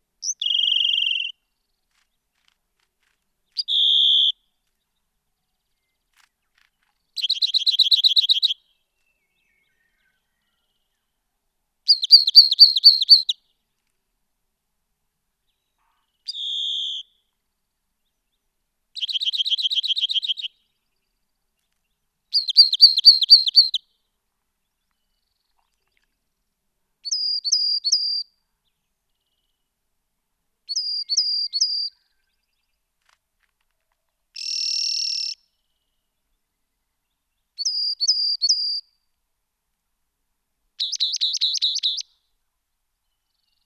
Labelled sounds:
Rock Wren (Salpinctes obsoletus)
- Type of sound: song